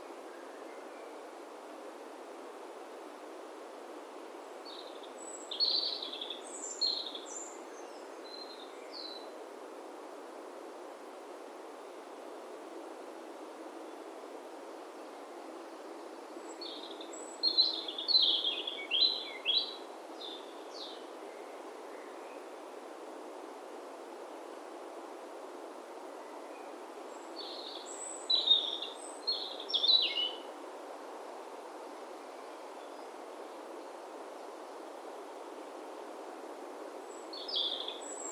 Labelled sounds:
European Robin (Erithacus rubecula)
- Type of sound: song